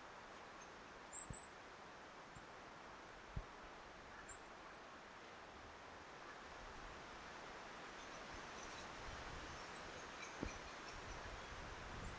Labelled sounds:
Goldcrest (Regulus regulus)
- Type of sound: call